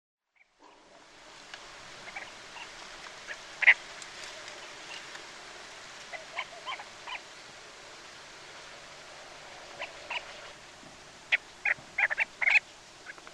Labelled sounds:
Chestnut-bellied Sandgrouse (Pterocles exustus)
- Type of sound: flight call
- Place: As Salutiyat, Al Wusta Governorate, Oman
- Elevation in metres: 50
- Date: 2023-01-22 09:00